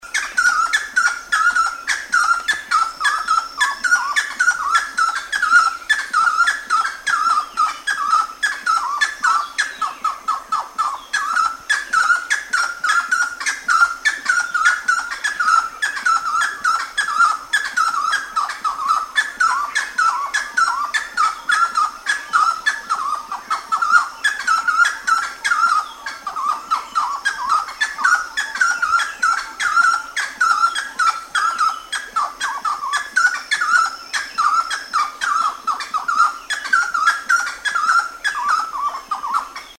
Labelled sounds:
Brown Wood Rail (Aramides wolfi)
- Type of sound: song
- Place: Rio Silanche, Pedro Vicente Maldonado, Pichincha, Ecuador
- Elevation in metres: 400
- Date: 2002-07-16 06:45